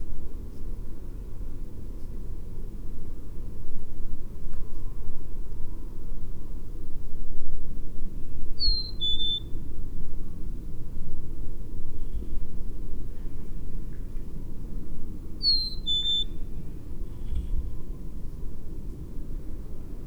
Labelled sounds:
Black-capped Chickadee (Poecile atricapillus)